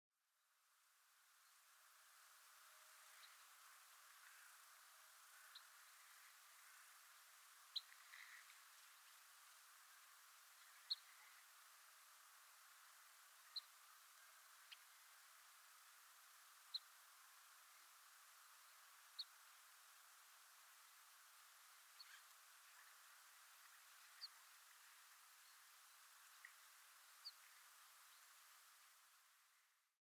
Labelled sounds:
Ortolan Bunting (Emberiza hortulana)
- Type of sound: flight call
- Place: Telpost Vogelwacht Uden (near Schaijk), Landerd, Noord-Brabant, Netherlands
- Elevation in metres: 20
- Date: 2021-08-25 09:15